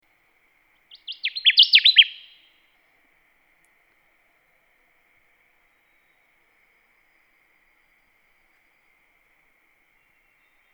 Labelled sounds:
Connecticut Warbler (Oporornis agilis)
- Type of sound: song
- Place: Pietz's Road, Aitkin Co., Minnesota, United States
- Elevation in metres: 380
- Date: 2012-06-03 20:15
- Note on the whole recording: natural vocalization; song from an unseen bird singing at mid-height in a large spruce tree in a dense spruce bog